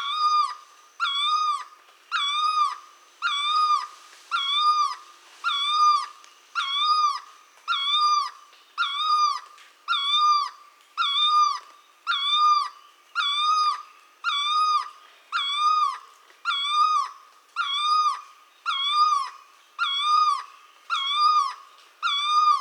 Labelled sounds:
Great Barbet (Psilopogon virens)
- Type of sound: song